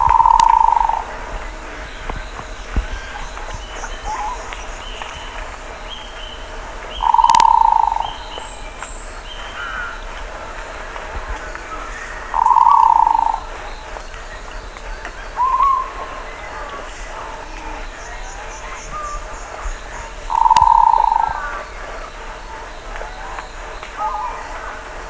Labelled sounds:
Barred Dove (Geopelia maugeus)
- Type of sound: song